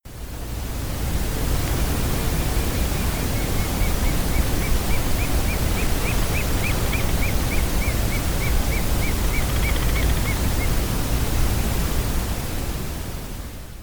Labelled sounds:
Spotted Thick-knee (Burhinus capensis)
- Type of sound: call
- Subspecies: maculosus
- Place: Sambisogo, Koudougou, Centre-Ouest, Burkina Faso
- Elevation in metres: 300
- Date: 2013-03-20 18:40
- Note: One or two birds calling after sunset, distant